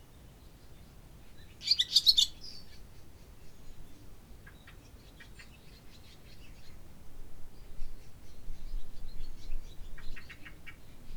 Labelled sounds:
Barn Swallow (Hirundo rustica)
- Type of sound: call